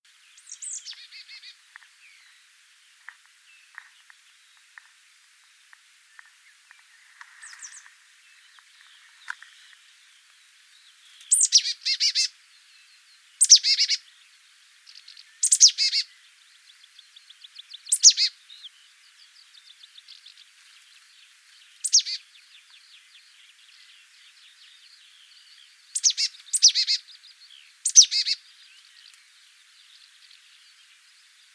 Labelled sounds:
Marsh Tit (Poecile palustris)
- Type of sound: call
- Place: Denmark Gedser, Gedser bird observatory and ringing station (GFU), Denmark
- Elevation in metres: 2
- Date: 2010-06-27 08:18